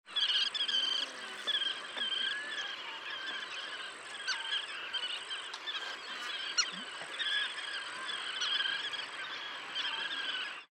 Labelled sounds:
Small Pratincole (Glareola lactea)
- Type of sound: call
- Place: Manas National Park, Assam, India
- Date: 2018-04-08 15:00